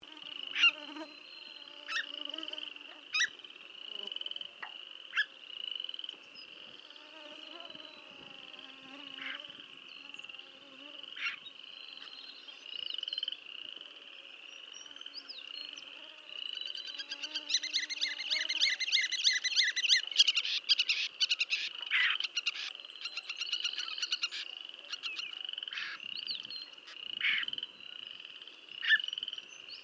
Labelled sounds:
Hudsonian Godwit (Limosa haemastica)
- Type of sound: call, song
- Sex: male
- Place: "the Fen", near Churchill Northern Studies Centre, Manitoba, Canada
- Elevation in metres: 25
- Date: 2010-06-14 21:53
- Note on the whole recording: Song/calls from adult male on breeding grounds (natural sequence). The bird is calling from the ground